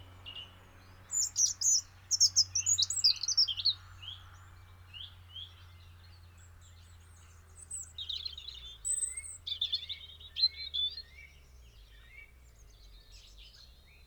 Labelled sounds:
European Robin (Erithacus rubecula)
- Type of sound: song
- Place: Ryedale District (near Helperthorpe), North Yorkshire, England, United Kingdom
- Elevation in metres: 80
- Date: 2016-03-08 06:50
- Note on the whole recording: Robin song ... not filtered ... binaural dummy head